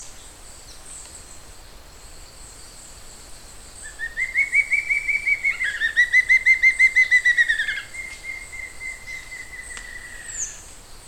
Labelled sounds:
Spot-breasted Antvireo (Dysithamnus stictothorax)
- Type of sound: song
- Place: Ubatuba - Folha Seca road, Sao Paulo, Brazil
- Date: 2004-07-22 16:45
- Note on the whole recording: ID certainty 100%. (Archiv. tape 321 side A track 9 seq. A)